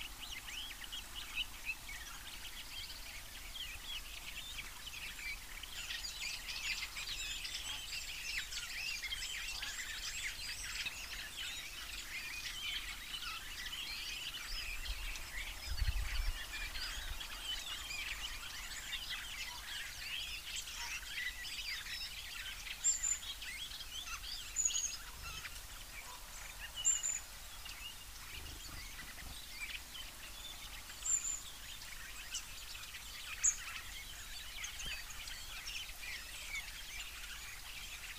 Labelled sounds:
Redwing (Turdus iliacus)